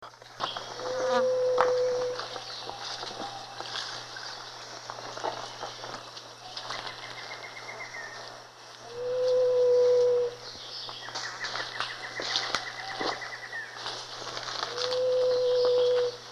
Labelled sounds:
Grey-chested Dove (Leptotila cassinii)
- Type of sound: song
- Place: Costa Rica Parque Nacional Carara, Puntaneras, Costa Rica
- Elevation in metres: 20